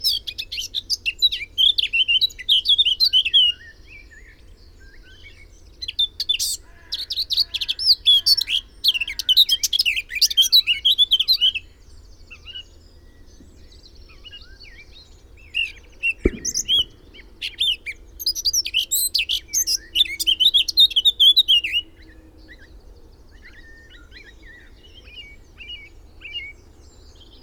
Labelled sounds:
Eurasian Blackcap (Sylvia atricapilla)
- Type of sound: song
- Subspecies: atricapilla
- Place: Ryedale District (near West Lutton), North Yorkshire, England, United Kingdom
- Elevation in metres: 100
- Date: 2018-05-05 07:25